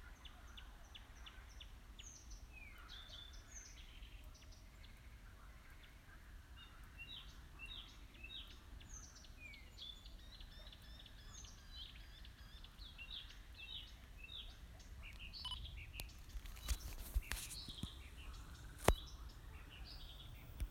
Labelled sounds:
Blyth's Reed Warbler (Acrocephalus dumetorum)
- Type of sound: song